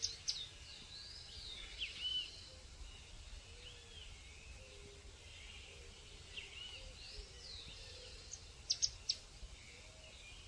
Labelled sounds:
White-crested Tyrannulet (Serpophaga subcristata)
- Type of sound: call